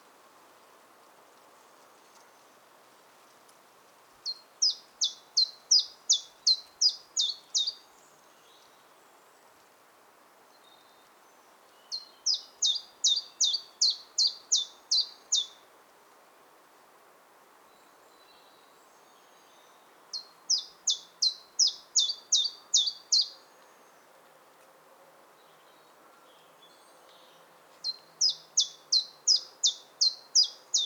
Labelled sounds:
Common Chiffchaff (Phylloscopus collybita)
- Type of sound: song